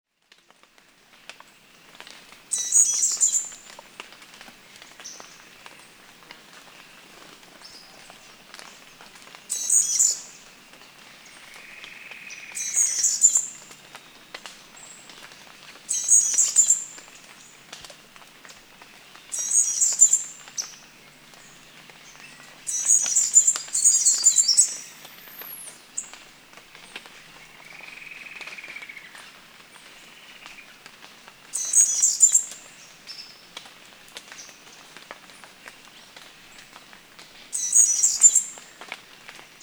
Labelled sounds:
Sooty Grassquit (Asemospiza fuliginosa)
- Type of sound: canto
- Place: Mata do Pinto - Us. Serra Grande, Sao Jose da Laje-AL, Alagoas, Brazil
- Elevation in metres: 530
- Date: 2017-06-18 06:35